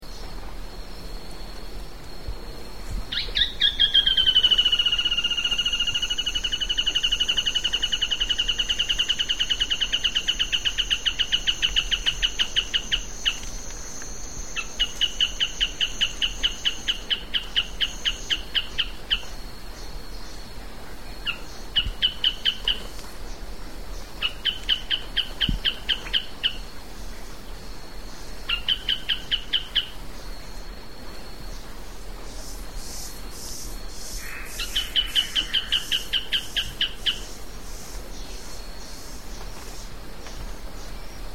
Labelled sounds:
Bolivian Tapaculo (Scytalopus bolivianus)
- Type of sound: song
- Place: Loma Larga Camp; on road Vallegrande - Masicurí, Santa Cruz, Bolivia
- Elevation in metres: 1850
- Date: 1993-02-05 18:40